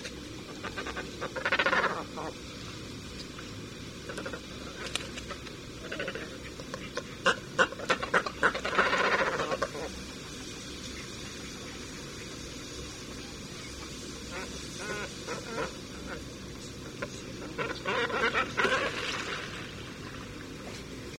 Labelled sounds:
Great Cormorant (Phalacrocorax carbo)
- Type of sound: call